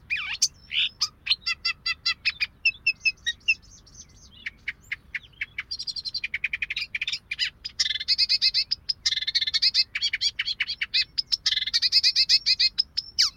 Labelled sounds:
Eurasian Reed Warbler (Acrocephalus scirpaceus)
- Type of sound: song